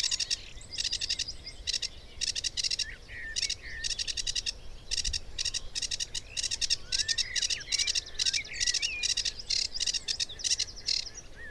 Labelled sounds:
Sedge Warbler (Acrocephalus schoenobaenus)
- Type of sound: song